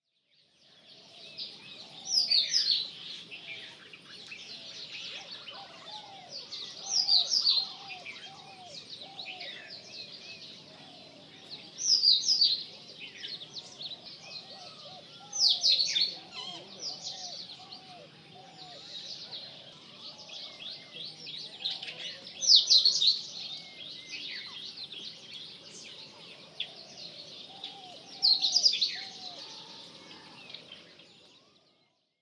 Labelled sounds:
Indian Robin (Copsychus fulicatus)
- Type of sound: song
- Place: Yala National Park, Sri Lanka
- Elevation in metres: 20
- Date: 2014-05-29 08:30